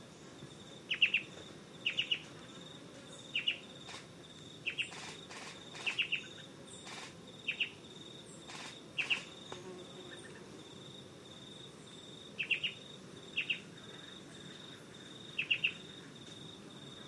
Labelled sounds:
Ash-throated Antwren (Herpsilochmus parkeri)
- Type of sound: call
- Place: Quebrada Mishquiyacu, Moyobamba, San Martin, Peru
- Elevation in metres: 1600
- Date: 2015-06-25 10:00